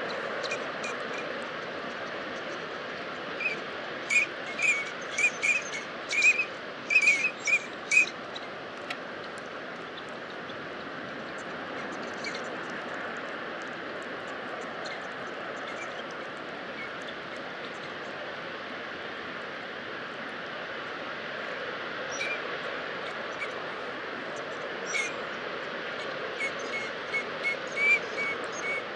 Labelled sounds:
Eurasian Teal (Anas crecca)
- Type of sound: call